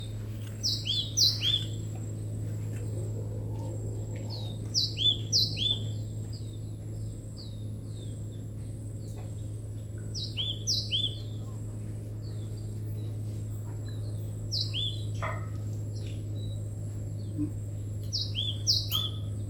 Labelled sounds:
Cinereous Tit (Parus cinereus)
- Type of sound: song
- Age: adult
- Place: Tammalang, Mueang Satun District, Satun, Thailand
- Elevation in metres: 0
- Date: 2022-06-25 15:30